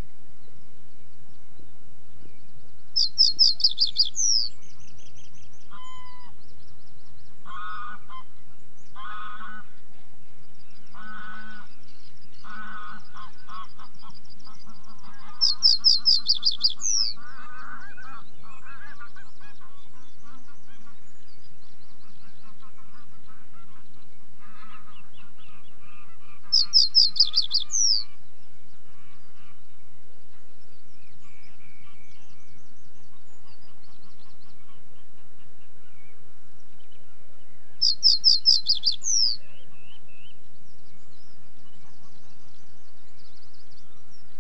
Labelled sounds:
Common Reed Bunting (Emberiza schoeniclus)
- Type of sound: song